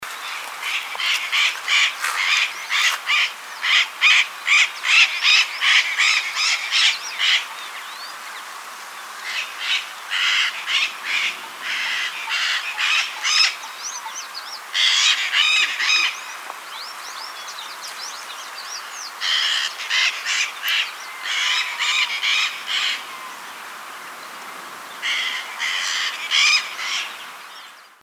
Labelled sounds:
Blue-crowned Parakeet (Thectocercus acuticaudatus)
- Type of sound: flight call
- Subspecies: haemorrhous
- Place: Fazenda Toureiro, Jeremoabo, Bahia, Brazil
- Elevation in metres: 320
- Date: 2001-11-18 07:42
- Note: Pasture with scattered trees. A small flock